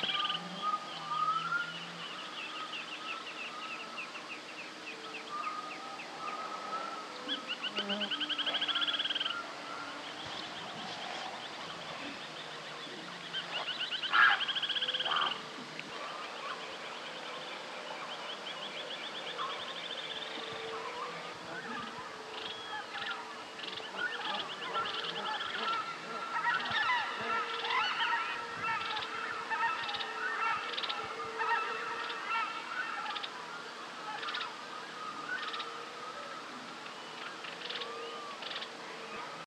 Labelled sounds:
Cinereous-breasted Spinetail (Synallaxis hypospodia)